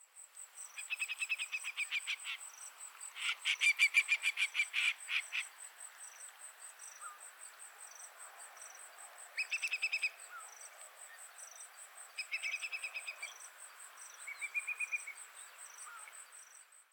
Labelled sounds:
Eurasian Whimbrel (Numenius phaeopus)
- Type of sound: flight call
- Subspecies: phaeopus
- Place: Mbodiene, Thiès, Senegal
- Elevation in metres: 0
- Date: 2019-12-23 18:45